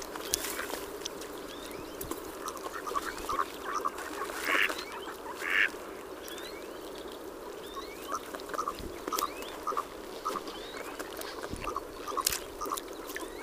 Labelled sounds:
Common Merganser (Mergus merganser)